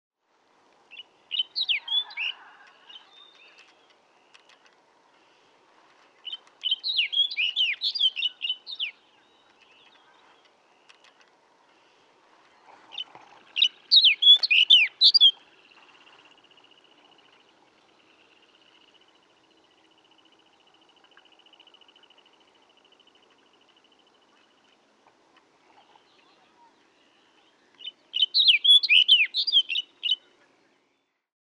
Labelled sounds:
Snow Bunting (Plectrophenax nivalis)
- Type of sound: song
- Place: Barrow, North Slope, Alaska, United States
- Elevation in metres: 0
- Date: 2016-06-11 16:00